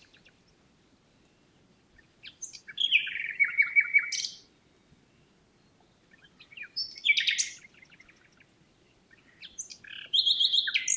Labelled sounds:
Common Nightingale (Luscinia megarhynchos)
- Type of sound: song